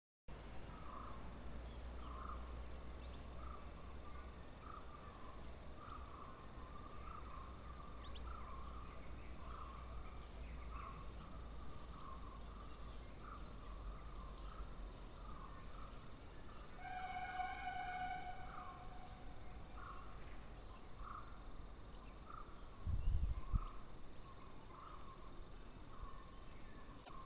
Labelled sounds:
Crimson-backed Sunbird (Leptocoma minima)
- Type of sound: song
- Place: Old Valparai, India
- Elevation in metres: 1100
- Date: 2020-05-02 08:30